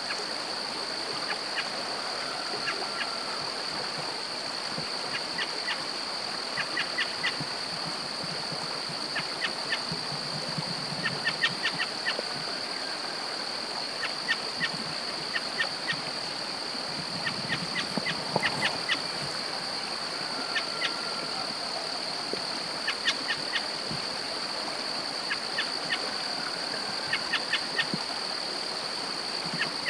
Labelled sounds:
Great Thrush (Turdus fuscater)
- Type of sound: call